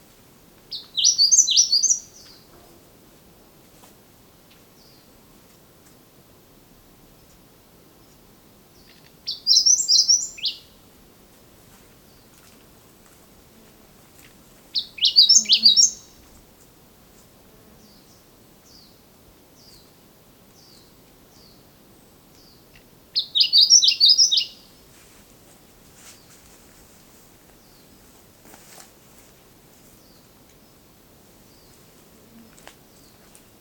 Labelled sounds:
Alström's Warbler (Phylloscopus soror)
- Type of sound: song
- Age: adult
- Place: 小龙门国家森林公园, Beijing, China
- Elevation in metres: 1185
- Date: 2022-07-09 17:30